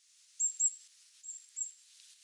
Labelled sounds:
Common Firecrest (Regulus ignicapilla)
- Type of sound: call
- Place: Mörbylånga Municipality, Kalmar län, Sweden
- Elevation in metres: 0
- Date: 2023-11-14 11:00